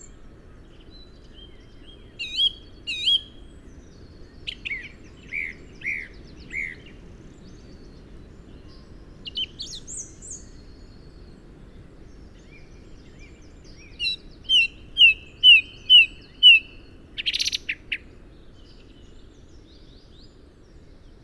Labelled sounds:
Song Thrush (Turdus philomelos)
- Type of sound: song
- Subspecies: clarkei
- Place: Ryedale District, (near West Lutton), North Yorkshire, England, United Kingdom
- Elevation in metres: 100
- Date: 2019-04-08 05:59